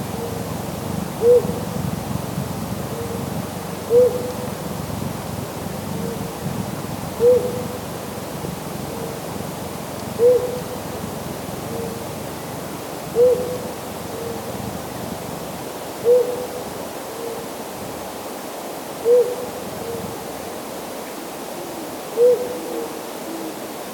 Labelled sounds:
Flammulated Owl (Psiloscops flammeolus)
- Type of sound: call